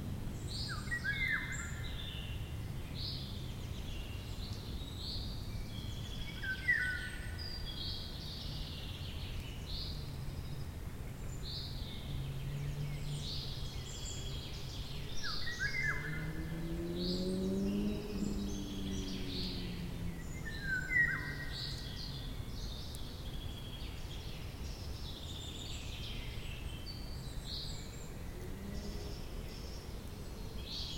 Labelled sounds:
Eurasian Golden Oriole (Oriolus oriolus)
- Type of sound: song